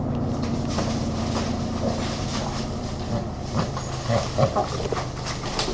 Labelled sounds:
Southern Cassowary (Casuarius casuarius)
- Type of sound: alarm call
- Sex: male
- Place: Cassowary House, Kuranda, Queensland, Australia
- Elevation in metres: 360
- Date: 2016-09-19 08:00
- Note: The pair of Cassowary were mating by the pond, a process which took about 2 minutes from the preliminary treading to the mating, then as usual the female leapt up and chased the male, who crashed off grunting- you can hear the crashing away and the grunts here